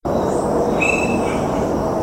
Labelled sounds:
Pale-crested Woodpecker (Celeus lugubris)
- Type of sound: song
- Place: Santo Antônio do Leverger, Santo Antônio do Leverger, Mato Grosso, Brazil
- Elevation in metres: 150
- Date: 2013-12-15 08:00